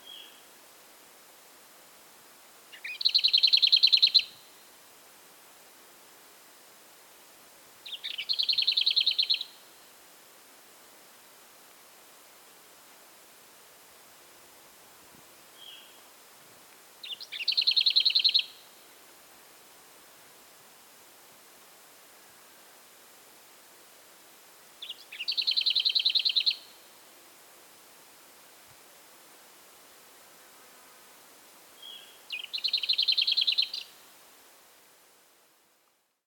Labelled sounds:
Lesser Whitethroat (Curruca curruca)
- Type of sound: song